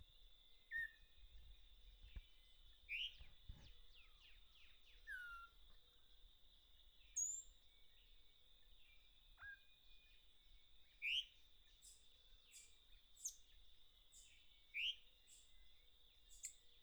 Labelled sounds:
La Selle Thrush (Turdus swalesi)
- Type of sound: song
- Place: Zapotén, Independencia, Dominican Republic
- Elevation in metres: 1300
- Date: 2017-06-06 06:30